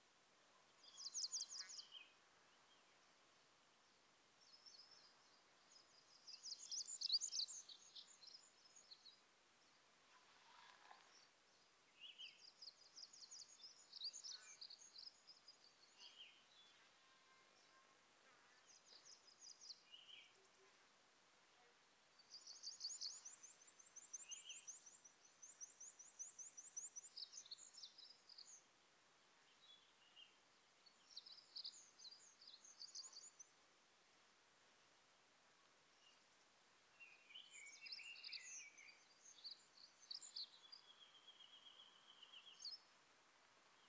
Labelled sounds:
Olive-backed Pipit (Anthus hodgsoni)
- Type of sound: song